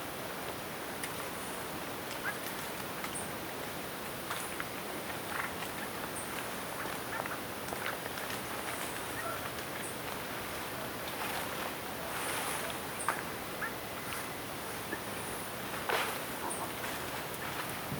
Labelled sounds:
Rusty Laughingthrush (Pterorhinus poecilorhynchus)
- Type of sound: call
- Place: Taiwan, Nantou County, Taiwan Province
- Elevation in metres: 1300
- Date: 2019-11-16 09:12